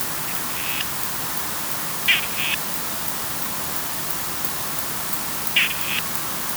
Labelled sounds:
Grey Partridge (Perdix perdix)
- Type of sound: song
- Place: Buc, Yvelines, Île-de-France, France
- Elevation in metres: 150
- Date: 2019-08-21 07:00